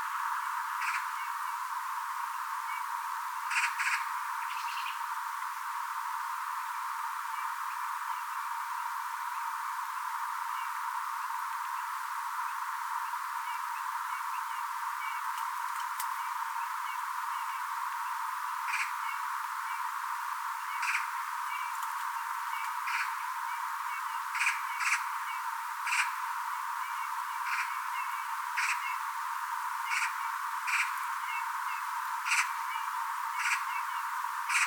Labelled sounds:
Eurasian Magpie (Pica pica)